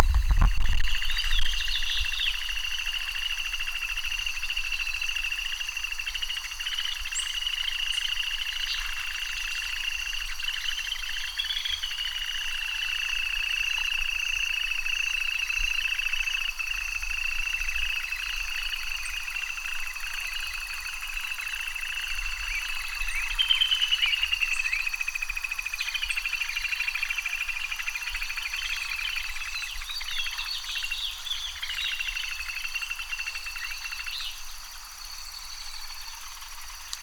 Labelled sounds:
Russet-crowned Crake (Rufirallus viridis)
- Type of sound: song
- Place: Pucapamba (near La Balza), Chinchipe, Zamora Chinchipe, Ecuador
- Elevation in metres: 950
- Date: 2021-11-20 09:00